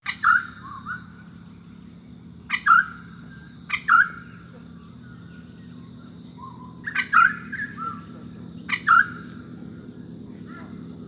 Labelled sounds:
Noisy Friarbird (Philemon corniculatus)
- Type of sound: dawn song
- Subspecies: corniculatus
- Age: adult
- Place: Aspley, Brisbane City, Queensland, Australia
- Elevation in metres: 30
- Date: 2020-10-31 04:23
- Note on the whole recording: pre-dawn vocalisations